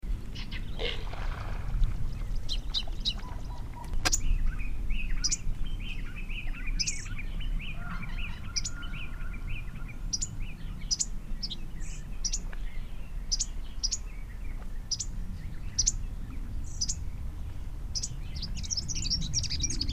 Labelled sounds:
Eastern Miombo Sunbird (Cinnyris manoensis)
- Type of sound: song
- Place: Matobo National Park, Matobo, Matabeleland South, Zimbabwe
- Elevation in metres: 1400
- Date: 1998-09-08 06:30